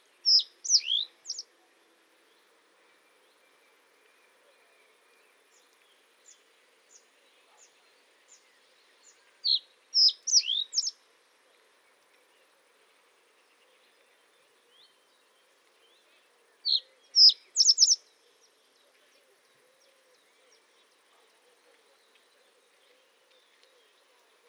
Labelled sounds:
Common Reed Bunting (Emberiza schoeniclus)
- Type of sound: song